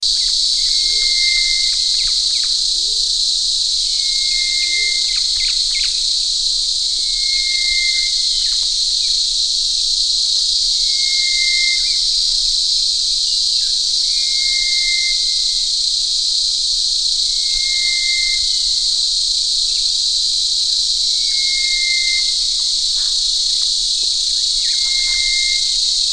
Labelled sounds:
Hook-billed Vanga (Vanga curvirostris)
- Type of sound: song
- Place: Antanatsimanaja, Antsiranana Rural, Antsiranana Province, Madagascar
- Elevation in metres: 120
- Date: 2020-12-10 08:15
- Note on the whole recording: Clear and close recording unfortunately somewhat obscured by legions of cicadas